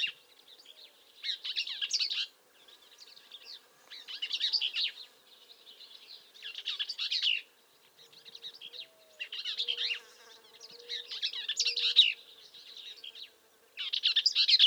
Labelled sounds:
Bell's Vireo (Vireo bellii)
- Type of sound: song